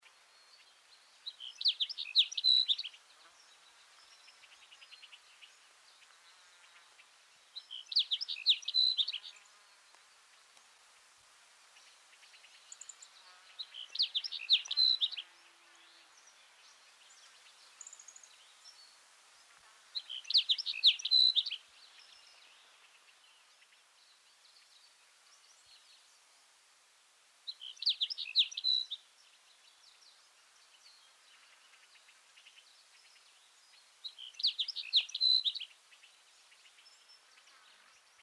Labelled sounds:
Bell's Sparrow (Artemisiospiza belli)
- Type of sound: song
- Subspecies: canescens
- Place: Butterbredt Canyon, Kern County, California, United States
- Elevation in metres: 1200
- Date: 1997-03-20 07:00